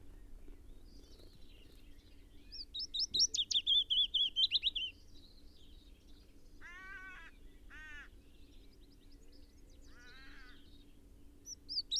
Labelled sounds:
Willow Warbler (Phylloscopus trochilus)
- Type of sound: song
- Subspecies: trochilus
- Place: Ryedale District, (near Helperthorpe), North Yorkshire, England, United Kingdom
- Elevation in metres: 80
- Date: 2019-05-06 06:27